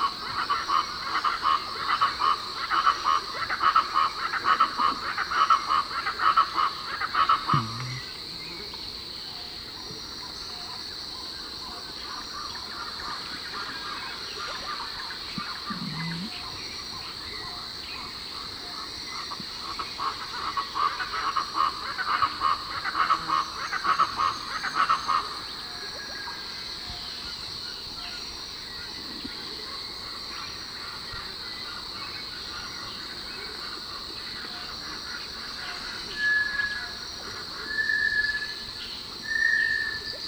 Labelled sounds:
Speckled Chachalaca (Ortalis guttata)
- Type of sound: song